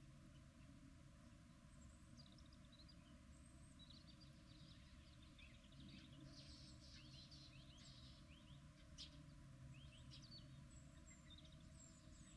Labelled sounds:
Song Thrush (Turdus philomelos)
- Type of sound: song